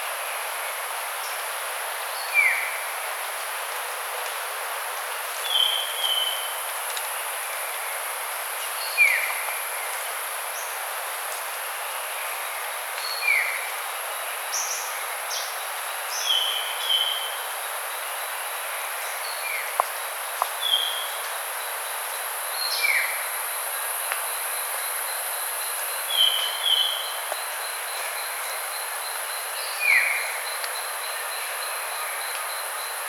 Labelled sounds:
Waller's Starling (Onychognathus walleri)
- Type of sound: song